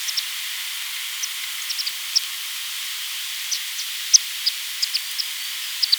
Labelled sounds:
White Wagtail (Motacilla alba)
- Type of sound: flight call
- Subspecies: baicalensis
- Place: Baikal Ringing Station, Tankhoy, Irkutsk, Russian Federation
- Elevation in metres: 440
- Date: 2018-05-16 09:40